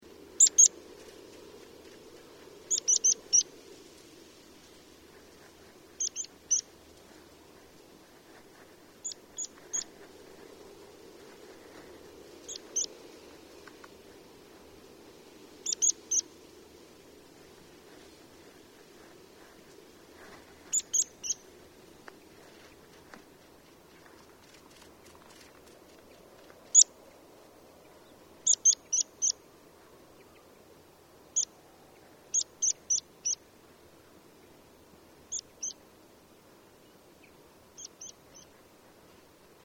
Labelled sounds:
Meadow Pipit (Anthus pratensis)
- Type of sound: flight call
- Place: Alfés, el Segrià, Catalunya, Spain
- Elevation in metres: 220
- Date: 2021-01-02 15:00